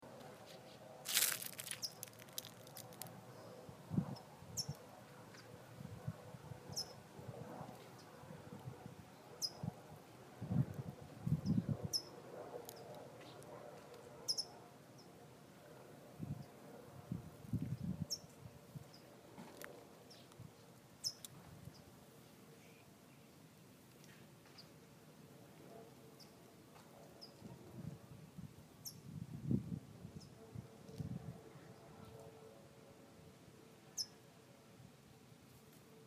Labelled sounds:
California Towhee (Melozone crissalis)
- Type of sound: call
- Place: Elkhorn, Monterey County, California, United States
- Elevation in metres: 10
- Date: 2015-08-02 13:30
- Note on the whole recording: Calling from a small shrub about 7ft from me on the edge of a parking lot